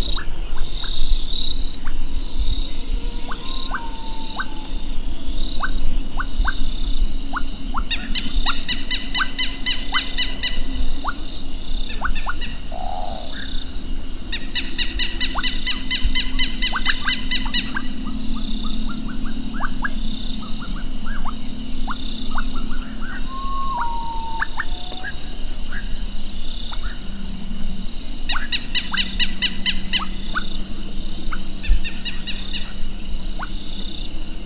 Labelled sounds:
Pauraque (Nyctidromus albicollis)
- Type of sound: song